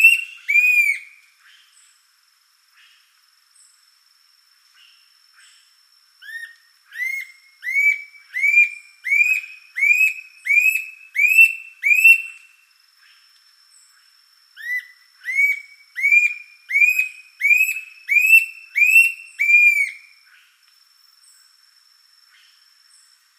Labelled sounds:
Grey-hooded Attila (Attila rufus)
- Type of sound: song